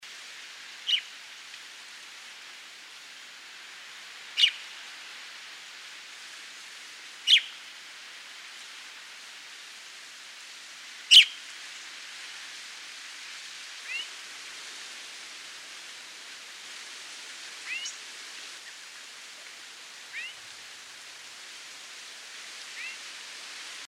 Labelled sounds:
Variable Oriole (Icterus pyrrhopterus)
- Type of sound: call
- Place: Rio Sucuriú, Três Lagoas, Mato Grosso do Sul, Brazil
- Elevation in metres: 290
- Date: 2019-07-21 9:31
- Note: DCB 762-6a